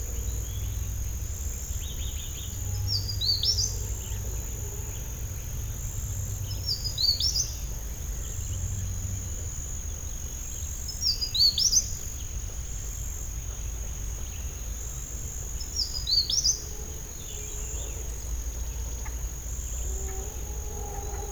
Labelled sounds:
Isthmian Wren (Cantorchilus elutus)
- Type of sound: song